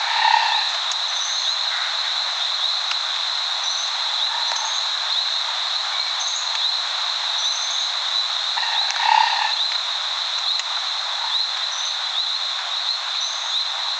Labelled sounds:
African Broadbill (Smithornis capensis)
- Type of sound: Song
- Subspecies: suahelicus
- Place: Nyumbanitu, Udzungwa Mts, Iringa Region, Tanzania
- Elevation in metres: 1660
- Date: 2002-12-22
- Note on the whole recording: A lot of frogs and a few insects are calling